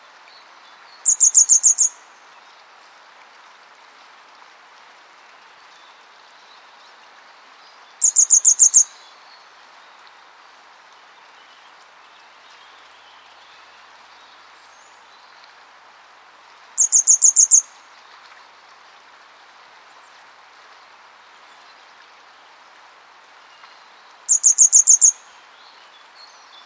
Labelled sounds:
Grey Wagtail (Motacilla cinerea)
- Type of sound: song
- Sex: male
- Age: adult
- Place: Alleyras, Haute-Loire, Auvergne-Rhône-Alpes, France
- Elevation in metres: 663
- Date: 2019-05-03 10:00